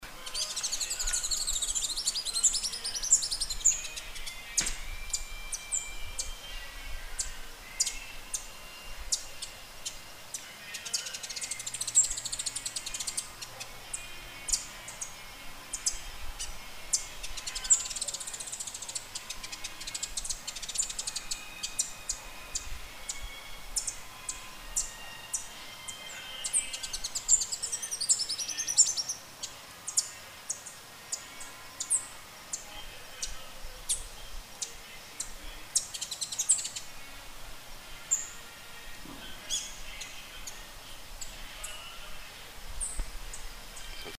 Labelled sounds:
Guira Tanager (Hemithraupis guira)
- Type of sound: song
- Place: Caldas Novas, Goiás, Trilha do paredão PESCAN, Brazil
- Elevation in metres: 750
- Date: 2013-07-27 08:15